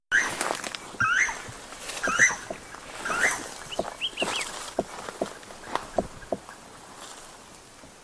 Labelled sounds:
Levaillant's Cuckoo (Clamator levaillantii)
- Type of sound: call, song
- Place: Cusseque Studysite, Chitembo, Bié, Angola
- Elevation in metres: 1600
- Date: 2020-01-09 11:30
- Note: Recorded in the ecotone of Miombo woodland and grassland, the Cuckoo came flying fiercely at us after playing the play-back